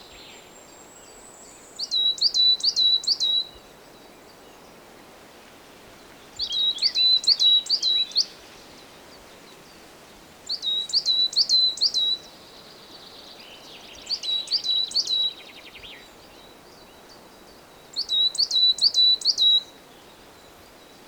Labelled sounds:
Coal Tit (Periparus ater)
- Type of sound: song